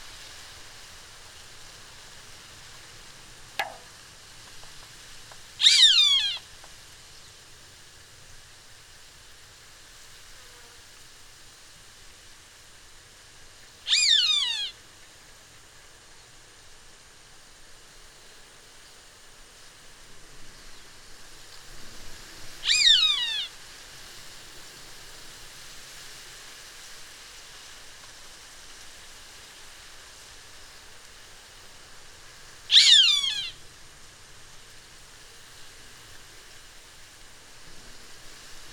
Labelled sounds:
Roadside Hawk (Rupornis magnirostris)